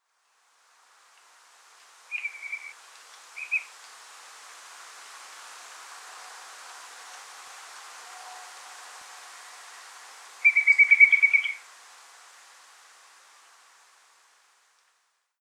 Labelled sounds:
Eurasian Whimbrel (Numenius phaeopus)
- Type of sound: call, flight call, nocturnal flight call
- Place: Arnhem, Arnhem, Gelderland, Netherlands
- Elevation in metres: 10
- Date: 2019-05-10 00:25